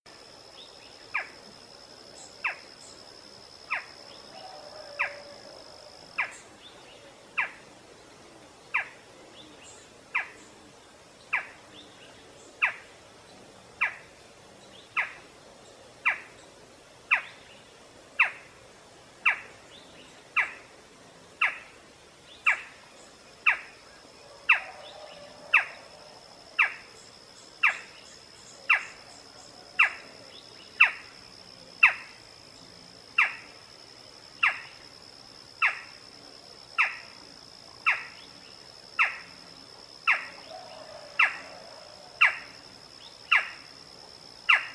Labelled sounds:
Barred Forest Falcon (Micrastur ruficollis)
- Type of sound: call, subsong
- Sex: male
- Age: adult
- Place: Laurentino, Santa Catarina, Brazil
- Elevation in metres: 500
- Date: 2020-02-23 06:00